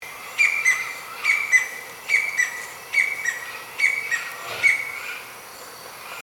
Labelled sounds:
Great Rufous Woodcreeper (Xiphocolaptes major)
- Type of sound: song
- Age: adult
- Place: Aymara Lodge, Poconé, Mato Grosso, Brazil
- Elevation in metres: 130
- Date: 2023-09-17 06:00
- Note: About 40m away on lodge grounds. Beginning of song is chopped off